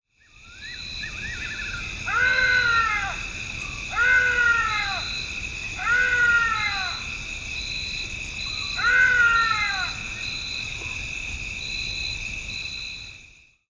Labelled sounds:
Hadada Ibis (Bostrychia hagedash)
- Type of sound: call
- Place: Kafue National Park, Zambia
- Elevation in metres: 1100
- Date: 2023-08-25 18:30